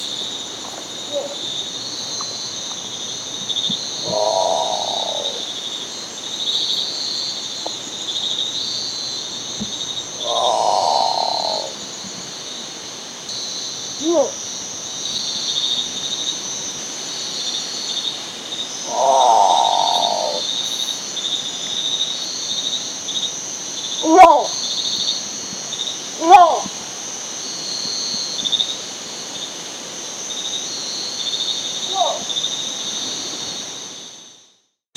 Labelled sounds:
Great Potoo (Nyctibius grandis)
- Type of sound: call, flight call
- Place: The Lodge at Pico Bonito, Honduras
- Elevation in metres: 360
- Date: 2016-12-14 20:00
- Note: Bird flew from it's original location to this location where, perching in the upper story it responded to my playback. I reduced the interval between calls and of course cut out the calls I used for playback